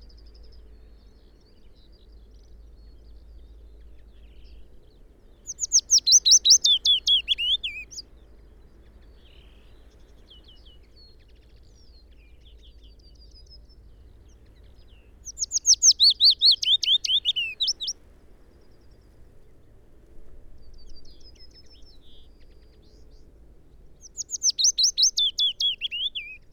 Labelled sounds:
Willow Warbler (Phylloscopus trochilus)
- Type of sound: song